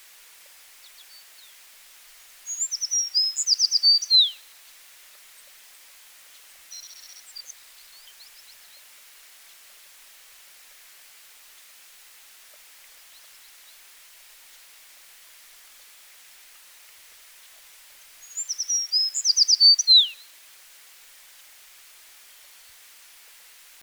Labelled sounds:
American Tree Sparrow (Spizelloides arborea)
- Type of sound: song